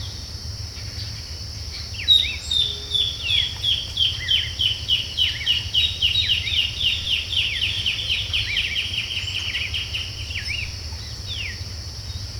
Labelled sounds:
Greater Thornbird (Phacellodomus ruber)
- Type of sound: song
- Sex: female, male
- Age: adult
- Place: Carlos Pellegrini, Corrientes, Argentina
- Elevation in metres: 70
- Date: 2017-03-30 08:00